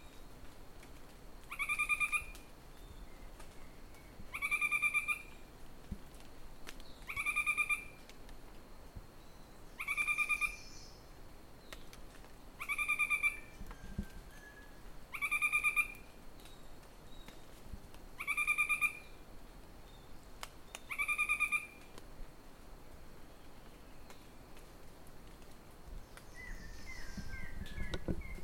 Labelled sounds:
White-crowned Tapaculo (Scytalopus atratus)
- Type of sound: song